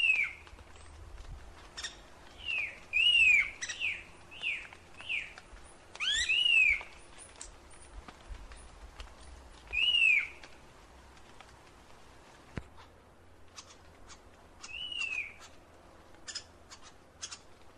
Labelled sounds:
Crimson-mantled Woodpecker (Colaptes rivolii)